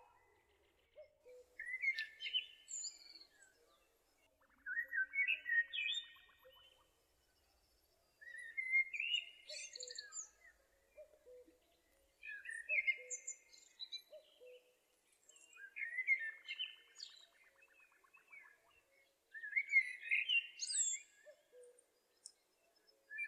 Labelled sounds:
Common Blackbird (Turdus merula)
- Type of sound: dusk song